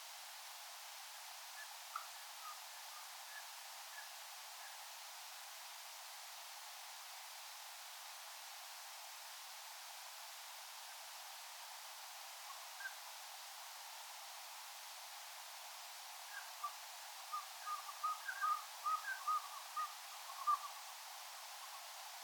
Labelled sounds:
Common Scoter (Melanitta nigra)
- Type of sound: nocturnal flight call
- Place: Tingsryd Municipality, Kronobergs län, Sweden
- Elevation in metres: 180
- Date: 2023-04-05 04:00